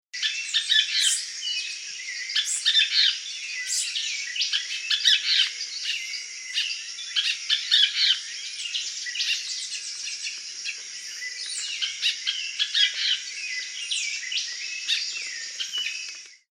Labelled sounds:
Grey-capped Flycatcher (Myiozetetes granadensis)
- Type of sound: dawn song
- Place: Esquinas lodge, Piedras Blancas NP, Puntarenas, Costa Rica
- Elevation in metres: 100
- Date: 2010-03-20 05:40